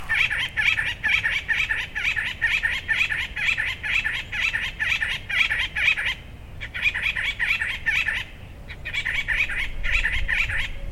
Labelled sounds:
Black-lored Babbler (Turdoides sharpei)
- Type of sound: call
- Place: Manyoni, Singida, Tanzania
- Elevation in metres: 1400
- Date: 2014-07-28 14:45